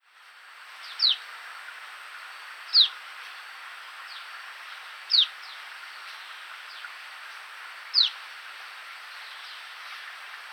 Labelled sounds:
Common Tailorbird (Orthotomus sutorius)
- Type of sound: song
- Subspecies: inexpectatus
- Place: Rubber & Paddy West of Luang Namtha, Luang Namtha Province, Laos
- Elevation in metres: 600
- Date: 2022-05-14 16:59